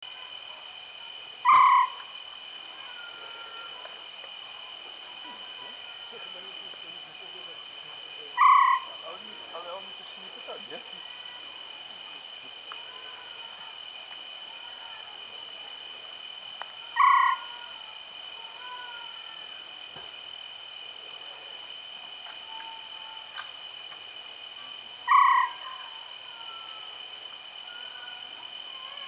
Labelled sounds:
Arabian Scops Owl (Otus pamelae)
- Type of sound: song
- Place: Wadi Darbat, Dhofar, Oman
- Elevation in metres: 280
- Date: 2018-01-30 19:30